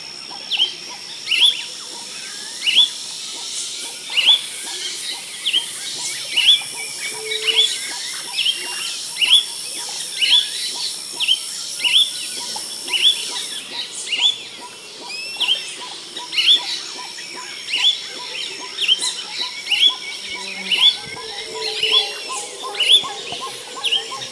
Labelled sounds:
Crimson-backed Tanager (Ramphocelus dimidiatus)
- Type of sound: song